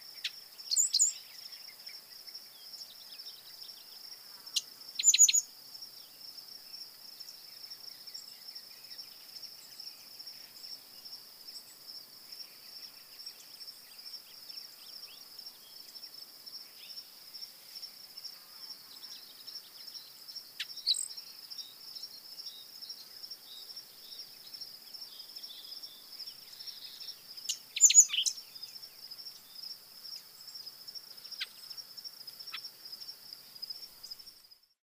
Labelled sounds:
Five-striped Sparrow (Amphispizopsis quinquestriata)